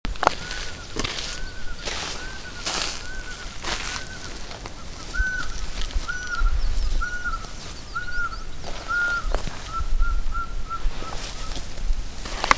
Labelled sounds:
Andean Pygmy Owl (Glaucidium jardinii)
- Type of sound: song
- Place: Yanacocha reserve, Pichincha, Ecuador
- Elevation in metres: 3520
- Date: 2006-12-26 7:15